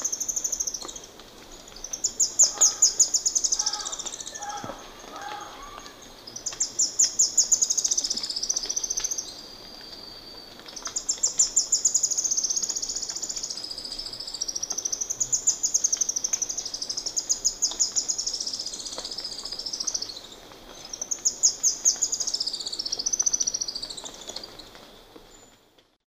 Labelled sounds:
Red-faced Spinetail (Cranioleuca erythrops)
- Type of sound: agitated song